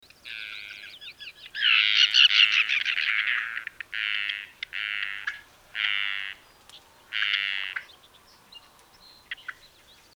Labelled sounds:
Forster's Tern (Sterna forsteri)
- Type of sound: call
- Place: Tule Lake National Wildlife Refuge, Siskiyou Co., California, United States
- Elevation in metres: 1200
- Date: 2013-07-17 17:00
- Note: natural vocalizations; calls from a pair of birds interacting in flight over a small lake surrounded by dense tule and cattail marshes